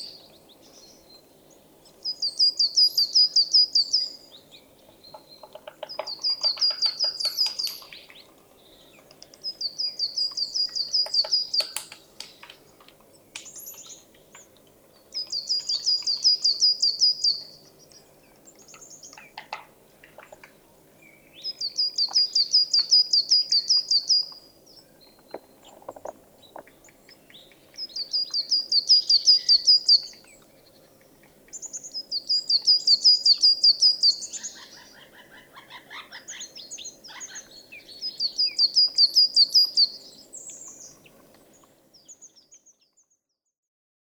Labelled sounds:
Coal Tit (Periparus ater)
- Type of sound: song